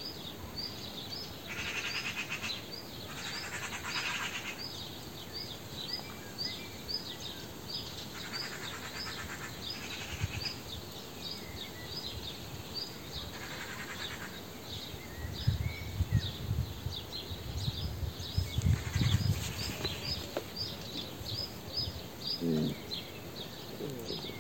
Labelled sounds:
Eurasian Magpie (Pica pica)
- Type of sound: alarm call